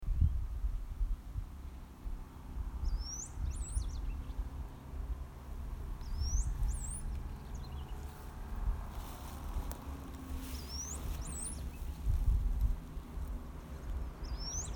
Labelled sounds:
Rufous-backed Inca Finch (Incaspiza personata)
- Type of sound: song
- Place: Abra El Gavilan, Cajamarca, Peru
- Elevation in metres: 3100
- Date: 2018-01-18 08:20
- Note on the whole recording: On a barren slope that had recently been partly burned